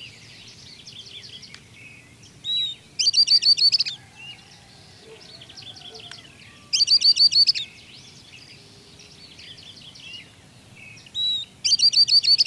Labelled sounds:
Southern Beardless Tyrannulet (Camptostoma obsoletum)
- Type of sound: dawn song